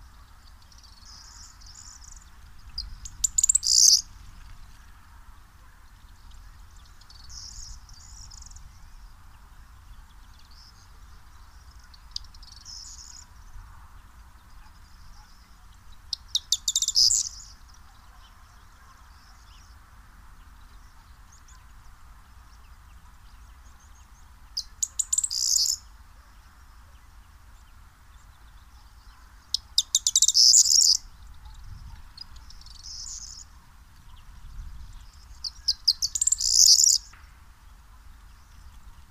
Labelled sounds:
Corn Bunting (Emberiza calandra)